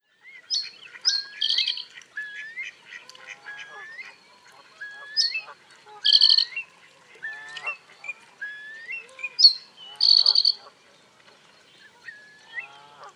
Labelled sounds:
Common Reed Bunting (Emberiza schoeniclus)
- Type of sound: song
- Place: Ratuträsket, Robertsfors Ö, Robertsfors Municipality, Västerbotten County, Sweden
- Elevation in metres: 20
- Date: 2022-04-24 23:00